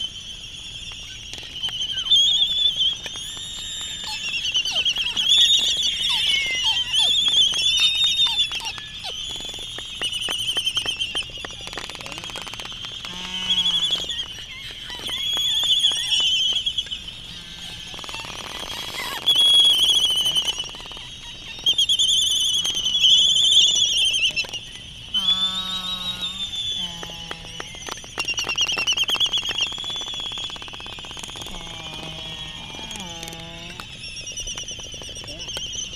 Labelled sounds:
Laysan Albatross (Phoebastria immutabilis)